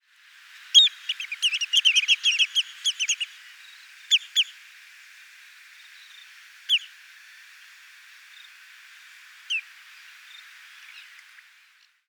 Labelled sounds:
Lesser Yellowlegs (Tringa flavipes)
- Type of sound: call, flight call
- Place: Humedal Rio Lluta, Chile
- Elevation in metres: 10
- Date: 2020-02-05 07:44
- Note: ZOOM0045_Tr1 - Pitotoy Chico Volando.WAV